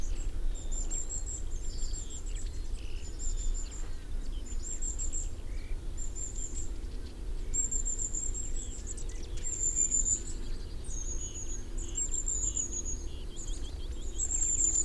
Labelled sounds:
Long-tailed Tit (Aegithalos caudatus)
- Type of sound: call
- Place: Ryedale District (near Helperthorpe), North Yorkshire, England, United Kingdom
- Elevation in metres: 80
- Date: 2012-05-30 06:46